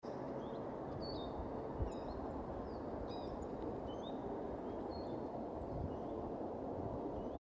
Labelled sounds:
Eurasian Siskin (Spinus spinus)
- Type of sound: call
- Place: Gmina Pszczyna (near Pszczyna), pszczyński, śląskie, Poland
- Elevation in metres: 260
- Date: 2015-12-29 09:00